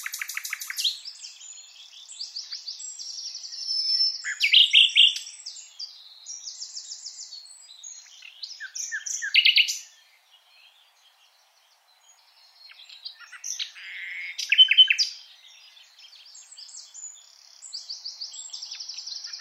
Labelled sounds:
Common Nightingale (Luscinia megarhynchos)
- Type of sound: song